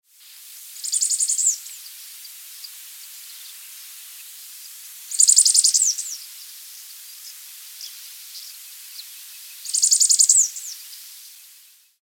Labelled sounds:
Rusty Flowerpiercer (Diglossa sittoides)
- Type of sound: song
- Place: Comarapa, Bolivia
- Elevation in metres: 3300
- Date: 1999-01-17